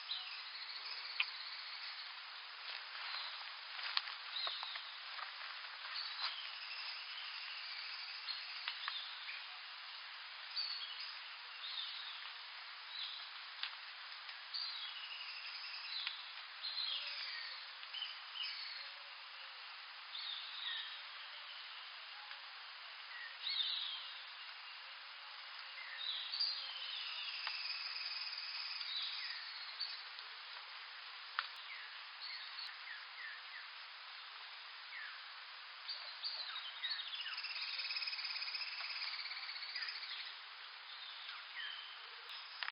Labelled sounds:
White-throated Spadebill (Platyrinchus mystaceus)